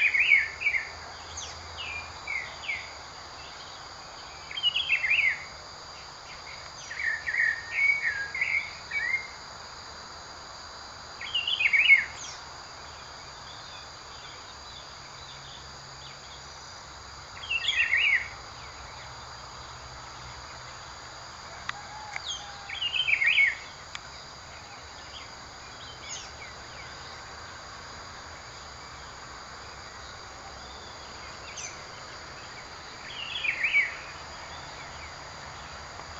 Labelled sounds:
Rufous-browed Peppershrike (Cyclarhis gujanensis)
- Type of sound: song